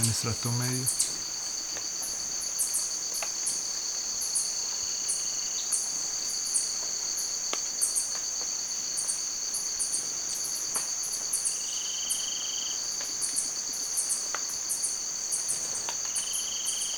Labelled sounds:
Golden Tanager (Tangara arthus)
- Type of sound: song